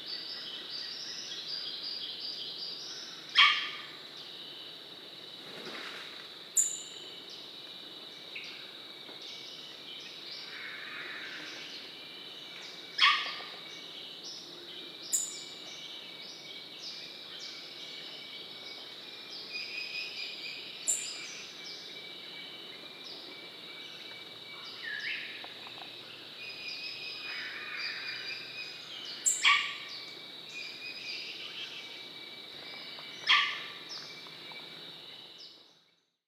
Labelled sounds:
Bower's Shrikethrush (Colluricincla boweri)
- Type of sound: call